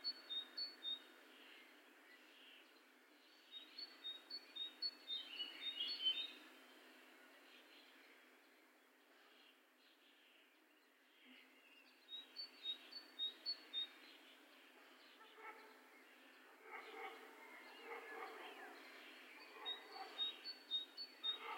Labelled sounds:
Common Blackbird (Turdus merula)